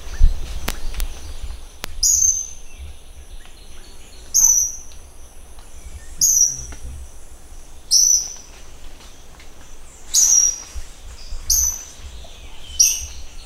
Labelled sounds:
Bernier's Vanga (Oriolia bernieri)
- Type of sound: call